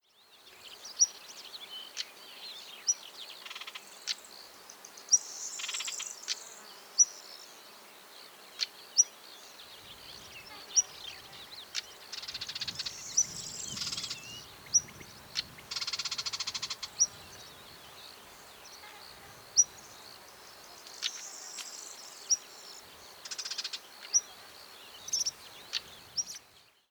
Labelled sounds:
European Stonechat (Saxicola rubicola)
- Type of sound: call
- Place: Hammam Bourguiba, Ain Draham, Jendouba, Tunisia
- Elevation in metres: 190
- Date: 2015-05-14 09:30